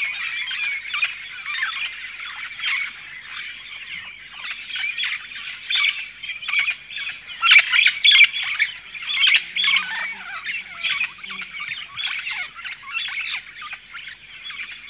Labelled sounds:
Red-lored Amazon (Amazona autumnalis)
- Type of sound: call